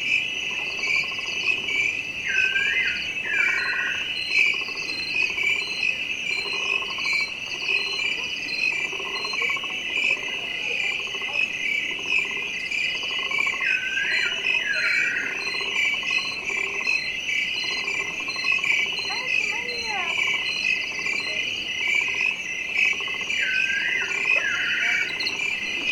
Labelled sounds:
Black-shouldered Nightjar (Caprimulgus nigriscapularis)
- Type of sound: song